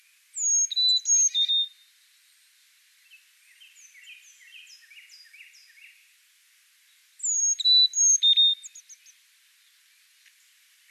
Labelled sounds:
Carolina Chickadee (Poecile carolinensis)
- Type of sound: song
- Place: Ivy Creek Natural Area, United States
- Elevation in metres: 150
- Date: 2016-04-03 08:00